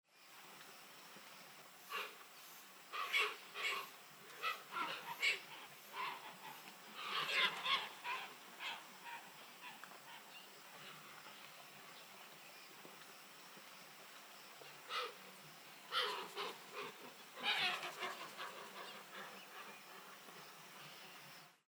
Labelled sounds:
Hoatzin (Opisthocomus hoazin)
- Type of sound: call
- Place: ARCC, Madre de Dios, Peru
- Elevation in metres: 240
- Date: 2013-03-02 08:56